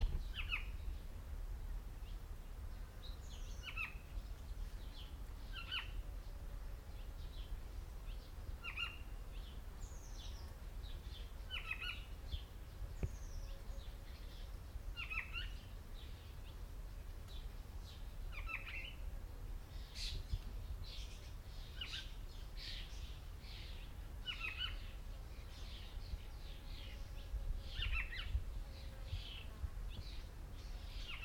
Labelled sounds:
Eurasian Golden Oriole (Oriolus oriolus)
- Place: Eğirdir, Eğirdir, Isparta, Turkey
- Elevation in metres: 900
- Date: 2021-07-17 12:00
- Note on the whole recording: Juveniles and adults were hanging out together on the poplar trees in the area